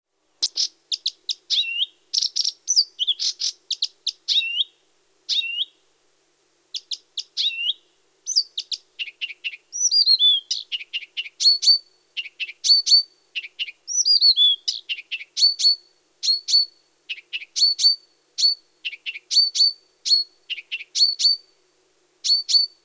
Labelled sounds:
Blyth's Reed Warbler (Acrocephalus dumetorum)
- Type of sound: song
- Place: Falköping Municipality, Västra Götalands län, Sweden
- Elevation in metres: 300
- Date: 1988-06-27 00:00